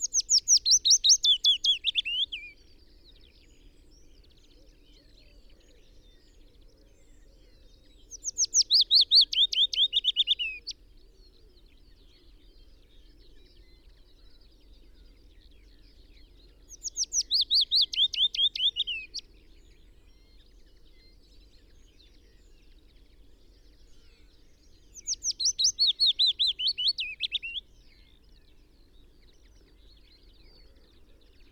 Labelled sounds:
Willow Warbler (Phylloscopus trochilus)
- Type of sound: song